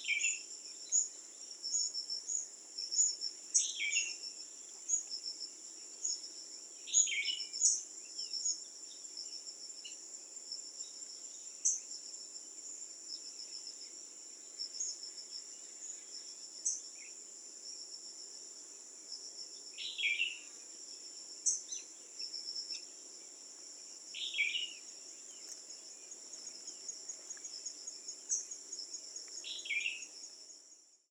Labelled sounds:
Hainan Blue Flycatcher (Cyornis hainanus)
- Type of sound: call
- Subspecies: hainanus
- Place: Tianzhu Mountain Forest Park, Xiamen, Fujian, China
- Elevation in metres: 60
- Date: 2020-07-31 15:00